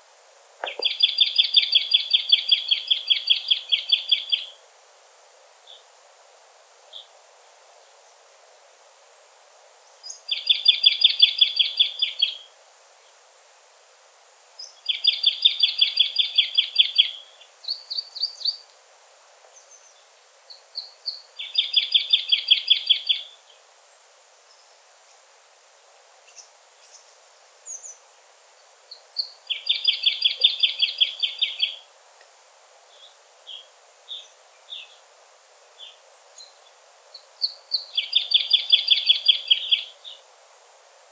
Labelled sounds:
Red Crossbill (Loxia curvirostra)